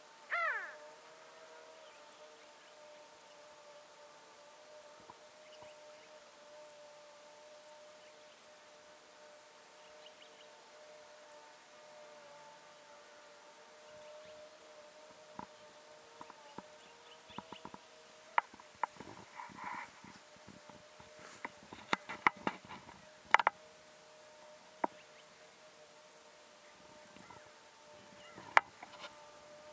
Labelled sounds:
Pin-tailed Sandgrouse (Pterocles alchata)
- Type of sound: flight call